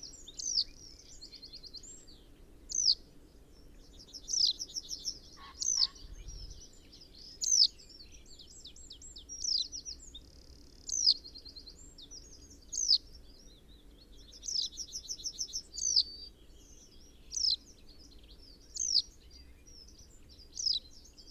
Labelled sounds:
Western Yellow Wagtail (Motacilla flava)